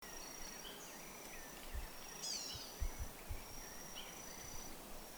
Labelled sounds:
Tropical Gnatcatcher (Polioptila plumbea)
- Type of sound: call
- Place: Conde, State of Bahia, Brazil
- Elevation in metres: 100
- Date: 2014-02-03 06:00